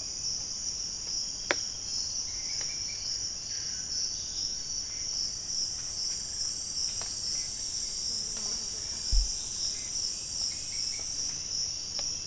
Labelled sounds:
Pelzeln's Tody-Tyrant (Hemitriccus inornatus)
- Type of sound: song